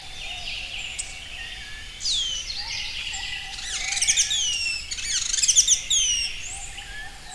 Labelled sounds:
Rose-throated Becard (Pachyramphus aglaiae)
- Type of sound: call, song
- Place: Bonampak, Chiapas, Mexico
- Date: 2003-04-11 08:30
- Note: ID certainty 100%. (Archiv. tape 164 side A track 7 seq. A)